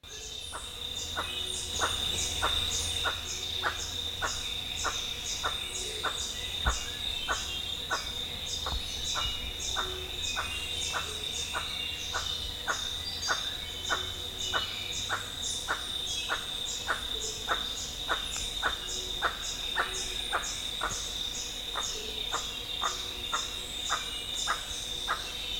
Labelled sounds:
White-throated Toucanet (Aulacorhynchus albivitta)
- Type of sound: song
- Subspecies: griseigularis
- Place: Hacienda Termópilas, El Laurel, Neira, Caldas, Colombia
- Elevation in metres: 2250
- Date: 2002-02-25